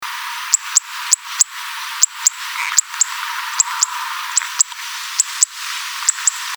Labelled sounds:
Zitting Cisticola (Cisticola juncidis)
- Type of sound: flight call, song
- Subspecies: tinnabulans
- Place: Cape Nanhui, China
- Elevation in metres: 0
- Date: 2019-05-15 15:00